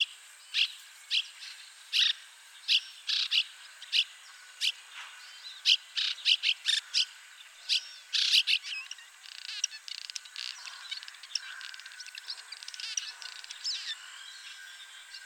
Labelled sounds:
American Cliff Swallow (Petrochelidon pyrrhonota)
- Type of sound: begging call, song
- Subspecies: melanogaster
- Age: adult, juvenile
- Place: Parque Estatal Sierra Morelos, Toluca de Lerdo, Toluca, Estado de México, Mexico
- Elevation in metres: 2700
- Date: 2022-07-12 10:53